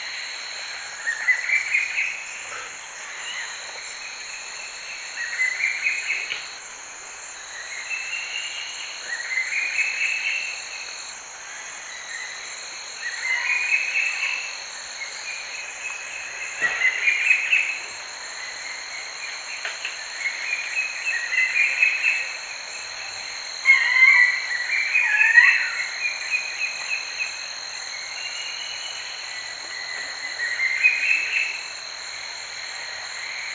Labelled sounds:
Black-capped Paradise Kingfisher (Tanysiptera nigriceps)
- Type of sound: song